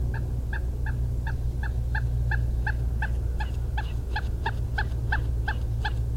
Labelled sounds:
Pileated Woodpecker (Dryocopus pileatus)
- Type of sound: flight call
- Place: Cavan-Monaghan (near Millbrook), Peterborough County, Ontario, Canada
- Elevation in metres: 240
- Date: 2021-11-27 07:30
- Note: Presumably flew overhead